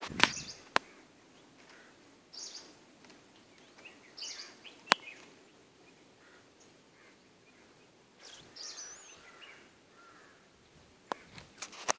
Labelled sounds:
Greenish Warbler (Phylloscopus trochiloides)
- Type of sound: call
- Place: Mumbai, Mumbai Suburban, Maharashtra, India
- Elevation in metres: 60
- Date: 2016-03-13 18:00